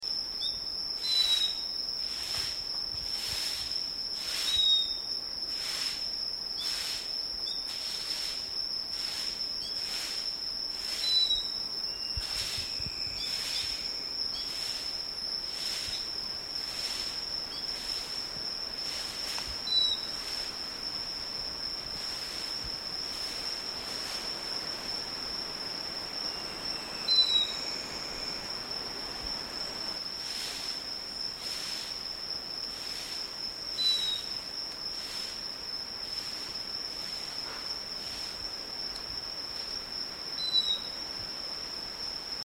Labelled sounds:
Yellow-collared Chlorophonia (Chlorophonia flavirostris)
- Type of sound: call
- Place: cloud forest at Pirre Camp, Cerro Pirre, Darien, Panama
- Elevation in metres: 1300
- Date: 2010-02-18 14:00
- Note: Human noise in background